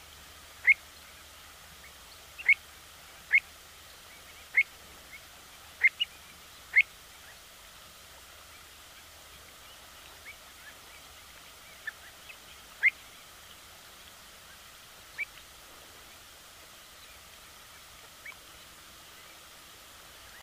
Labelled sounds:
Pied Avocet (Recurvirostra avosetta)
- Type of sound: call